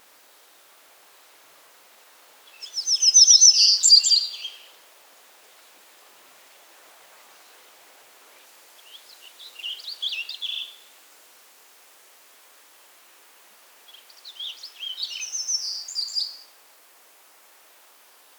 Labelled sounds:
Hermit Warbler (Setophaga occidentalis)
- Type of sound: song
- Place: Big Tree Interpretive Site, Skamania County, Washington, United States
- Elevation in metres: 900
- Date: 2018-06-01 12:30